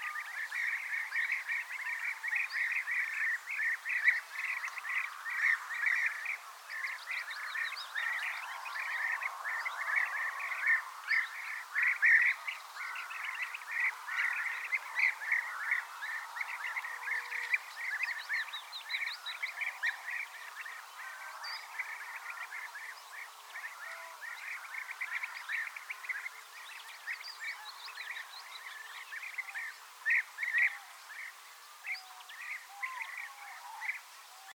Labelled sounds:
European Bee-eater (Merops apiaster)
- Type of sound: flight call